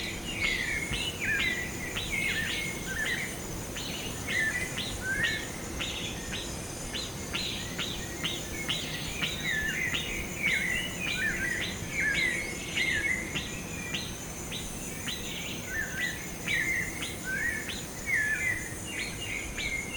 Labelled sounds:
Black-fronted Piping Guan (Pipile jacutinga)
- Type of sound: alarm call